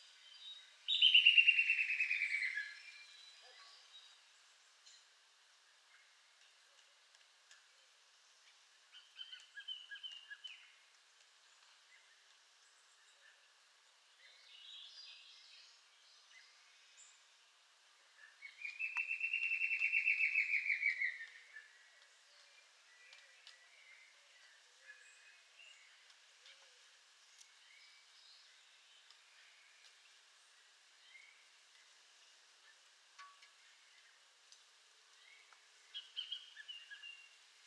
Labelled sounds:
Ivory-billed Woodcreeper (Xiphorhynchus flavigaster)
- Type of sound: song